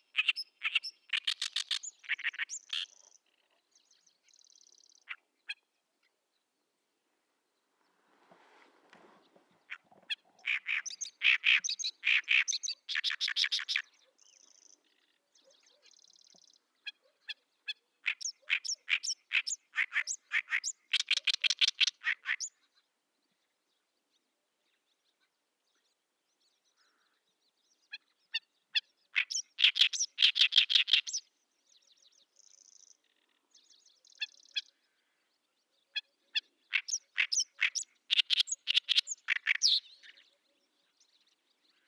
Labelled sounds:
Oriental Reed Warbler (Acrocephalus orientalis)